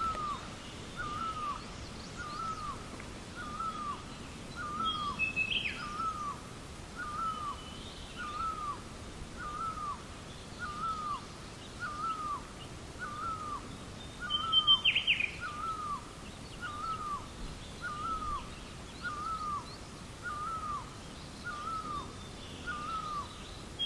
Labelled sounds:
Great Barbet (Psilopogon virens)